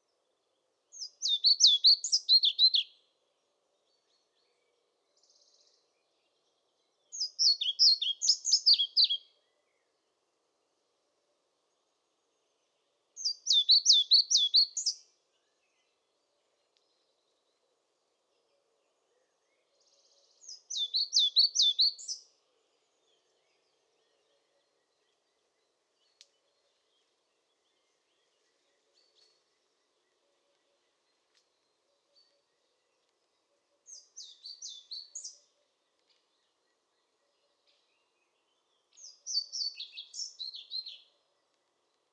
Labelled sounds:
European Pied Flycatcher (Ficedula hypoleuca)
- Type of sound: song